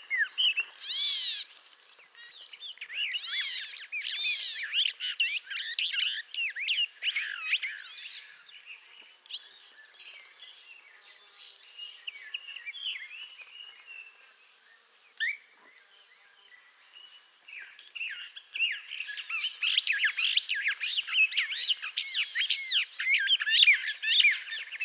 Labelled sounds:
Blue-grey Gnatcatcher (Polioptila caerulea)